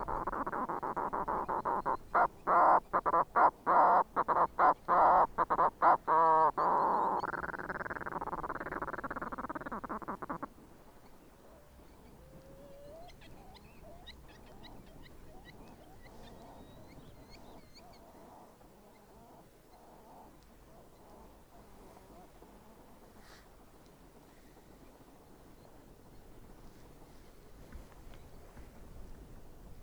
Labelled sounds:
Slender-billed Prion (Pachyptila belcheri)
- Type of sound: song